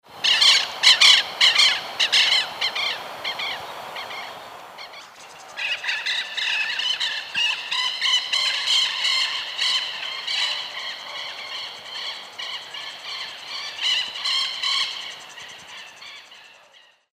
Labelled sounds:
Southern Lapwing (Vanellus chilensis)
- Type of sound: call
- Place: Chos Malal, Neuquen, Argentina